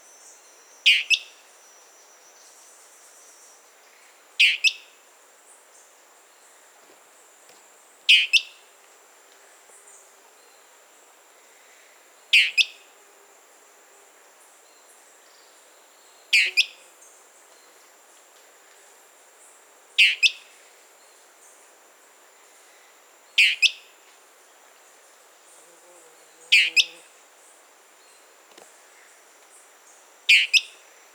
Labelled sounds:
Dwarf Tyrant-Manakin (Tyranneutes stolzmanni)
- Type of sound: song
- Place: Reserva Natural La Isla Escondida, Orito, Putumayo, Colombia
- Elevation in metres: 850
- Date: 2018-12-28 10:00